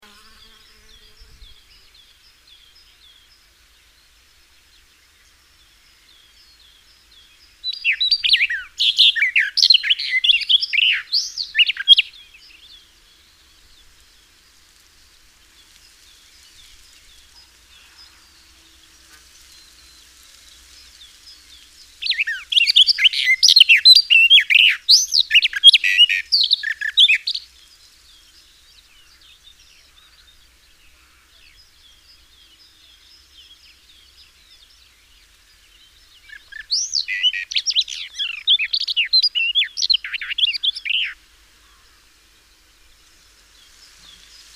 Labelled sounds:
Barred Warbler (Curruca nisoria)
- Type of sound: song
- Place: Kotliny, Poland
- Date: 2012-05-11 06:18
- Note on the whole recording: song of a lonely male, in 1:56 in the flight